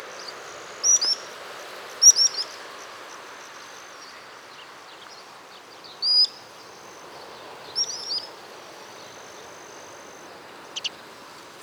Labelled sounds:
Common Sandpiper (Actitis hypoleucos)
- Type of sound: call
- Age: adult
- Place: Göksu deltası, Silifke, Mersin, Turkey
- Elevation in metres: 0
- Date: 2023-05-06 09:00